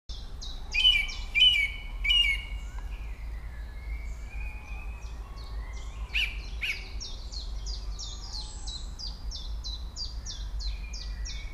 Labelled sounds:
Song Thrush (Turdus philomelos)
- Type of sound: song
- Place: Dahme-Heideseen (near Storkow, Brandenburg), Brandenburg, Germany
- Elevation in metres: 40
- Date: 2014-07-12 05:33